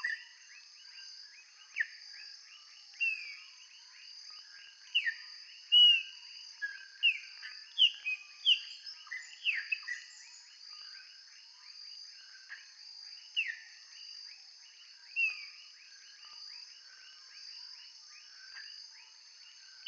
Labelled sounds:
Chopi Blackbird (Gnorimopsar chopi)